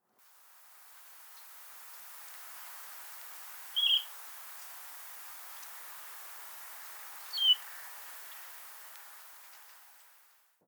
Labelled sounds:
European Golden Plover (Pluvialis apricaria)
- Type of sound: aberrant, nocturnal flight call
- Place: Ida Gerhard, Netherlands
- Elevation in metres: 10
- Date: 2022-11-25 05:44